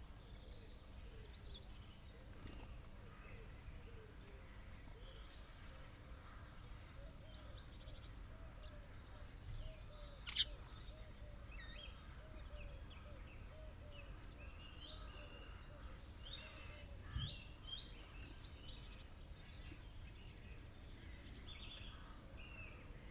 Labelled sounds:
Eurasian Tree Sparrow (Passer montanus)
- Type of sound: call